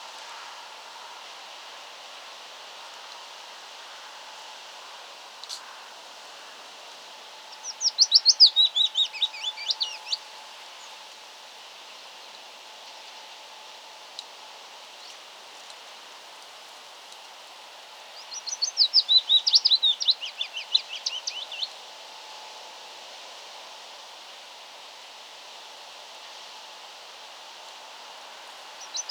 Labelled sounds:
Willow Warbler (Phylloscopus trochilus)
- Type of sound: song